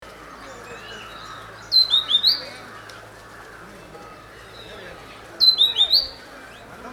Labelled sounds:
Grey-headed Canary-flycatcher (Culicicapa ceylonensis)
- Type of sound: song
- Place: Botanical Garden, Ooty, Nilgiris, Tamil Nadu, India
- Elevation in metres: 2200
- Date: 2014-04-11 10:30